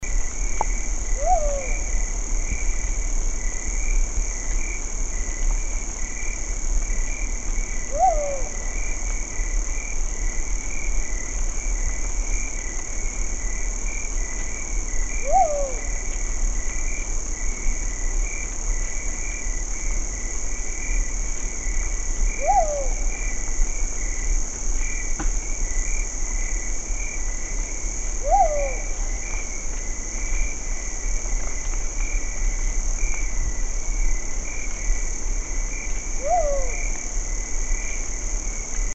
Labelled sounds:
African Wood Owl (Strix woodfordii)
- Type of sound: call
- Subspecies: umbrina
- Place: Katcha camp area, Harenna Forest, Ethiopia
- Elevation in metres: 2400
- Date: 2011-11-07 18:46